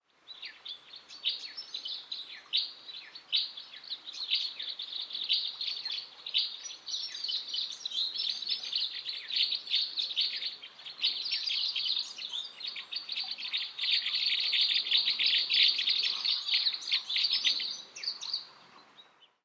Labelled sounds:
Red Crossbill (Loxia curvirostra)
- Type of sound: flight call, song
- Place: Sönnerstgrundet, Umeå, Västerbottens län, Sweden
- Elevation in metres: 0
- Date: 2021-08-29 14:00